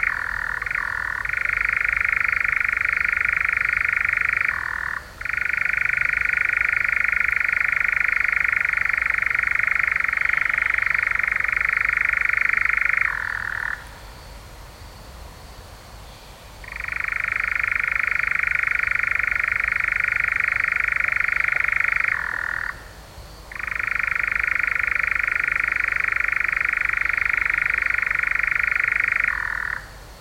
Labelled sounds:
European Nightjar (Caprimulgus europaeus)
- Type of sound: song